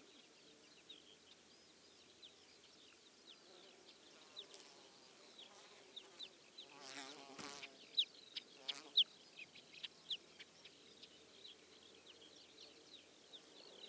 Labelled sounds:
Isabelline Wheatear (Oenanthe isabellina)